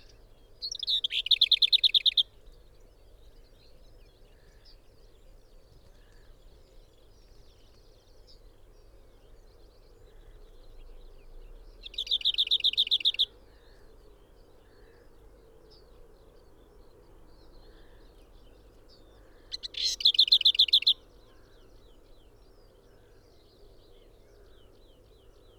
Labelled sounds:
Lesser Whitethroat (Curruca curruca)
- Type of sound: song